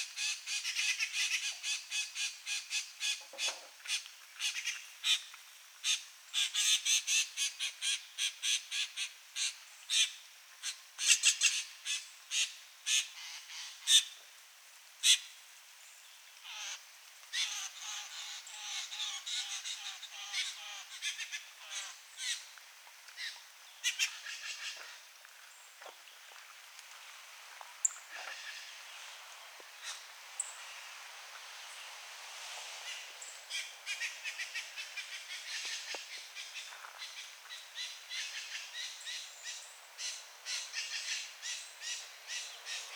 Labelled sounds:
Tufted Jay (Cyanocorax dickeyi)
- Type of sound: call